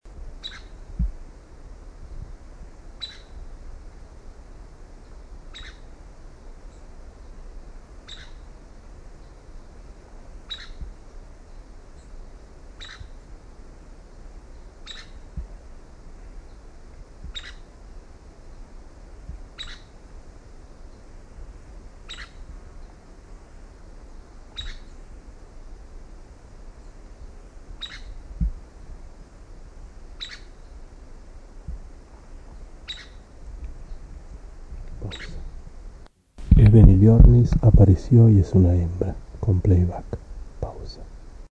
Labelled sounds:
White-spotted Woodpecker (Veniliornis spilogaster)
- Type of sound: call
- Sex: female
- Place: Reserva Volta Velha, Itapoá, Santa Catarina, Brazil
- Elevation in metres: 10
- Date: 2002-07-16 08:00
- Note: Calls of a female woodpecker perched near a mixed flock